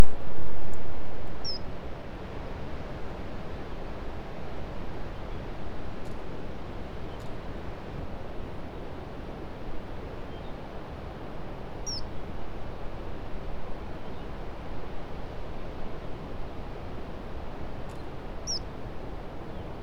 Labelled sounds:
Line-fronted Canastero (Asthenes urubambensis)
- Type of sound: call
- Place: Muñamachay, La Paz, BO, Bolivia
- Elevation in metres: 3450
- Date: 2006-10-02 09:00
- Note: Habitat: Cloudforest. Weather: Cold, overcast. Perch height: 0.5m. Distance to observer: 5m. Id-ed by: Sight. Sex of main vocalizer: F. Number vocalizing: 1